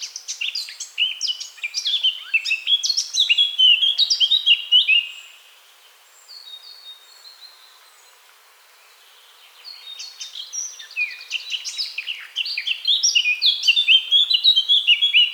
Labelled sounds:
Eurasian Blackcap (Sylvia atricapilla)
- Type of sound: song